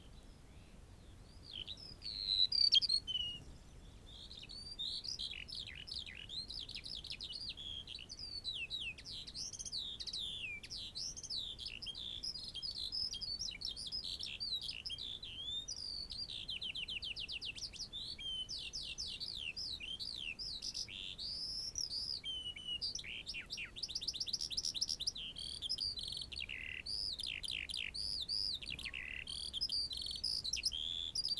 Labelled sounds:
Eurasian Skylark (Alauda arvensis)
- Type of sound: song
- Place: Ryedale District (near Helperthorpe), North Yorkshire, England, United Kingdom
- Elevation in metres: 90
- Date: 2014-07-01 10:06